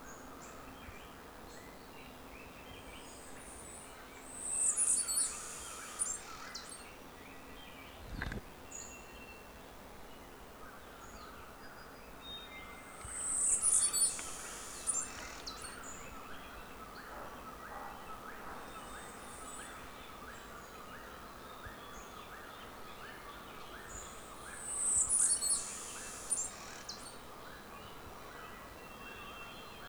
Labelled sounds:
Slaty Finch (Haplospiza rustica)
- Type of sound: song